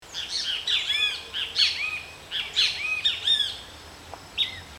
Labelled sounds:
Great Kiskadee (Pitangus sulphuratus)
- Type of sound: song
- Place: Baixo Fruteira - Laurentino - Santa Catarina, Brazil
- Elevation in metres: 380
- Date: 2008-10-03 15:00